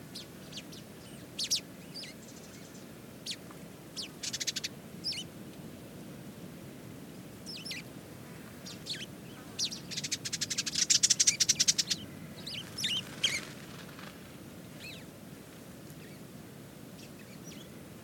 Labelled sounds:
Iago Sparrow (Passer iagoensis)